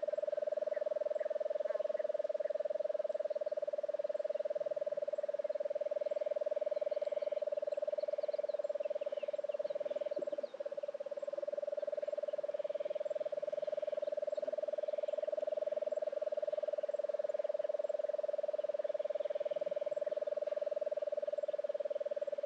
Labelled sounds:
Lesser Nighthawk (Chordeiles acutipennis)